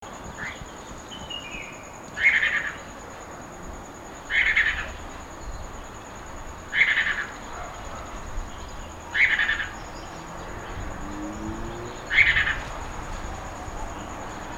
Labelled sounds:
Cape Robin-Chat (Cossypha caffra)
- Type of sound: song
- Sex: male
- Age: adult
- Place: Fleurdal, Bloemfontein, Free State, South Africa
- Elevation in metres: 1400
- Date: 2021-01-25 18:30
- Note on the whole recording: Possibly a male - also ringed